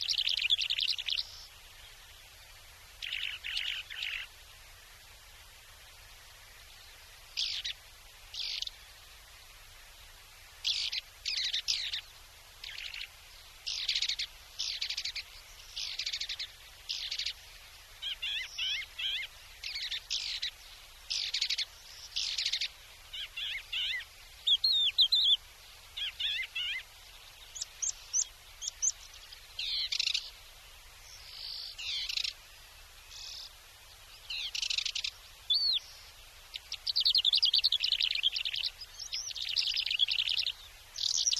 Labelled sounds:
Mediterranean Short-toed Lark (Alaudala rufescens)
- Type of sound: song